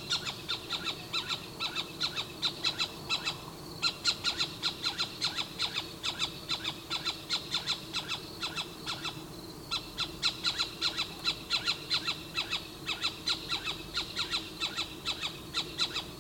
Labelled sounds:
Little Owl (Athene noctua)
- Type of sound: call